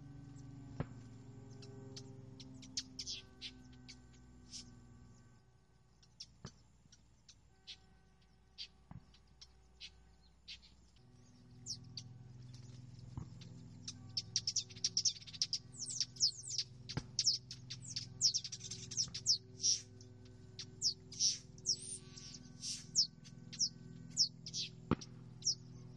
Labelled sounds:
Black-headed Weaver (Ploceus melanocephalus)